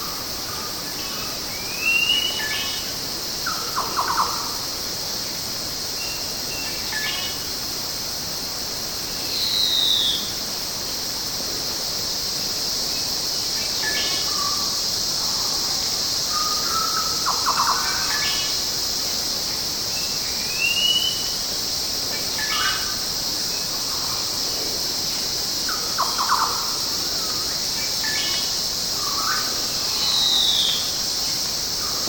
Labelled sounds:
Northern Scrub Robin (Drymodes superciliaris)
- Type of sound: call